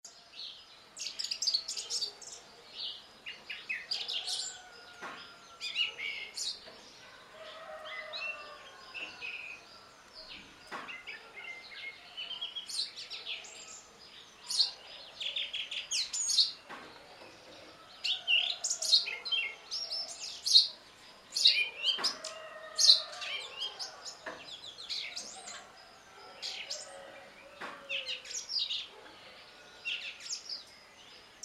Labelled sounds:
Song Thrush (Turdus philomelos)
- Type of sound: song
- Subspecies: philomelos
- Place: Toky, Pidvolochys'kyi district, Ternopil's'ka oblast, Ukraine
- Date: 2022-04-01 09:52